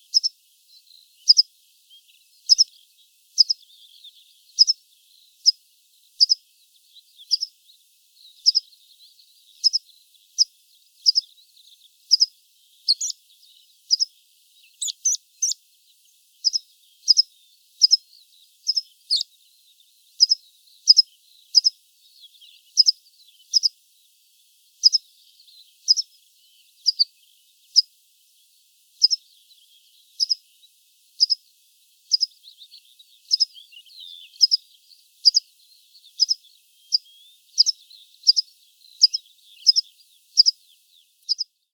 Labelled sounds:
Meadow Pipit (Anthus pratensis)
- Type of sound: call